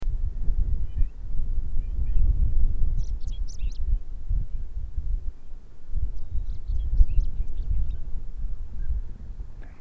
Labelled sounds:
Hellmayr's Pipit (Anthus hellmayri)
- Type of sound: song
- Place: Abra Pampa, Cochinoca, Jujuy Province, Argentina
- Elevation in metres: 3500
- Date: 2013-01-20 12:00